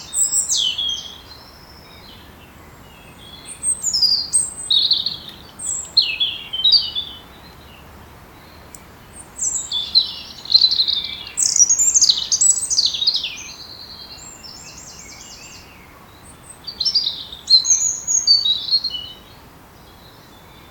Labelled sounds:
European Robin (Erithacus rubecula)
- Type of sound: song